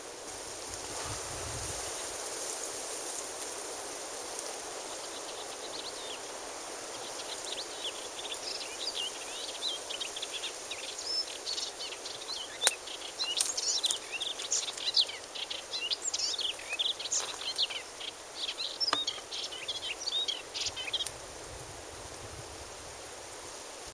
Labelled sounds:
Melodious Warbler (Hippolais polyglotta)
- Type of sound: song